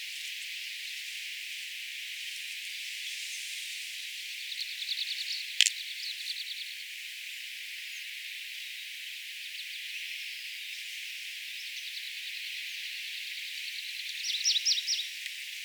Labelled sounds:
Dusky Warbler (Phylloscopus fuscatus)
- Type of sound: song